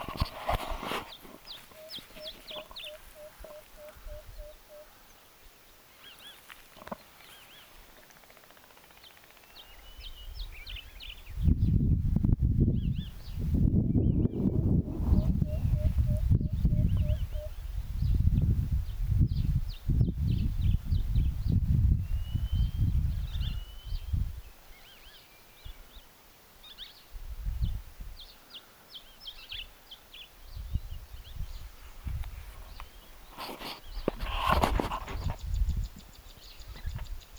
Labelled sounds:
Acacia Pied Barbet (Tricholaema leucomelas)
- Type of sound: call